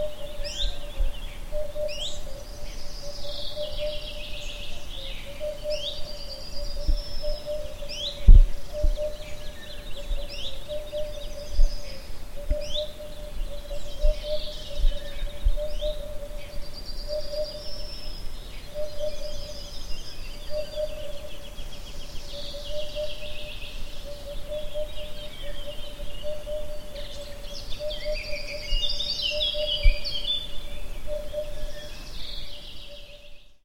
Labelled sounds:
Eurasian Hoopoe (Upupa epops)